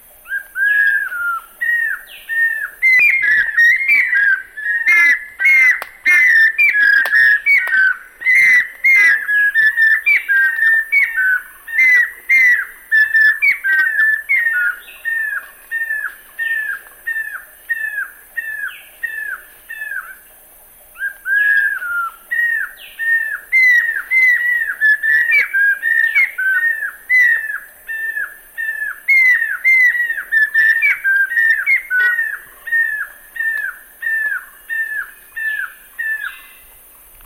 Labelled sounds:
Black-throated Wren-Babbler (Turdinus atrigularis)
- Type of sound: call, song
- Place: Borneo Rainforest Lodge, Danum Valley, Sabah, Borneo, Malaysia
- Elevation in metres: 170
- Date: 2015-09-01 09:00